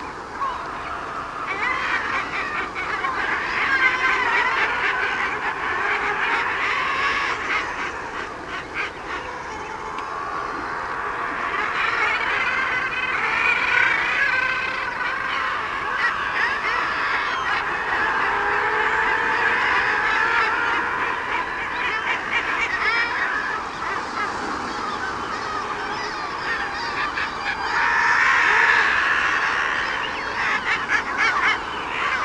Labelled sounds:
Common Murre (Uria aalge)